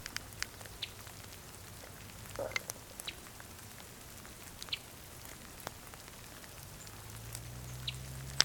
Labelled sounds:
Hepatic Tanager (Piranga hepatica)
- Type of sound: call
- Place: Sierra Vista, Cochise County, Arizona, United States
- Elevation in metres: 1600
- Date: 2015-09-04 18:40